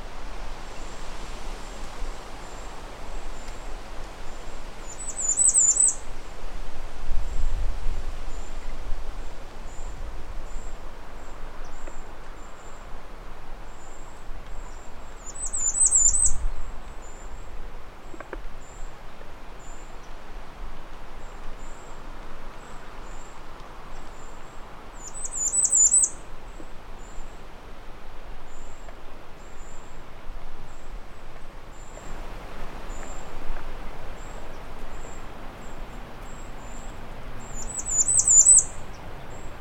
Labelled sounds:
Bay-breasted Warbler (Setophaga castanea)
- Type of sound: song